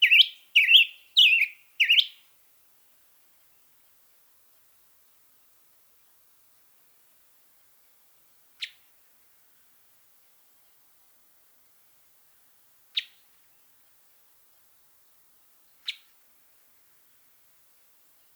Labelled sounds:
Hepatic Tanager (Piranga hepatica)